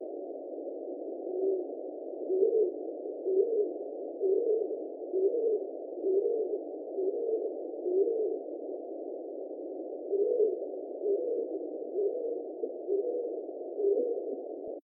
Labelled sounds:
Stock Dove (Columba oenas)
- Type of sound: song
- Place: Gmina Białowieża (near Czerlonka), hajnowski, podlaskie, Poland
- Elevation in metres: 180
- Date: 2019-06-02 08:00